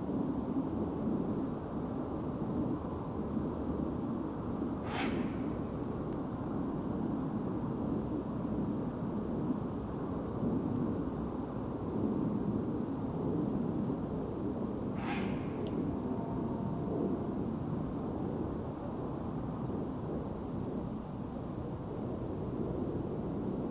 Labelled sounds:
Ural Owl (Strix uralensis)
- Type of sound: call